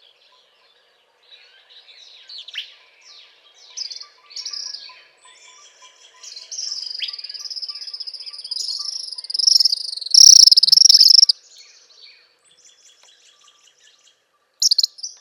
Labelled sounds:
Curve-billed Thrasher (Toxostoma curvirostre)
- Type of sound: call